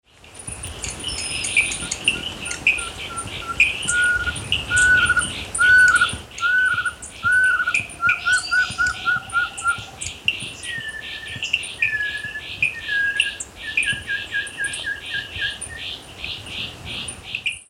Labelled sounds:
Andean Pygmy Owl (Glaucidium jardinii)
- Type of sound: duet
- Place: Azuay: Cañayacu 7 km NNE Chaucha, Ecuador
- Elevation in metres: 3000
- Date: 1995-02-08 7:00